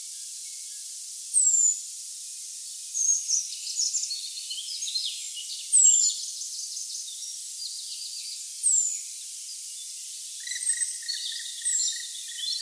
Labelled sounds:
European Robin (Erithacus rubecula)
- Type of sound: alarm call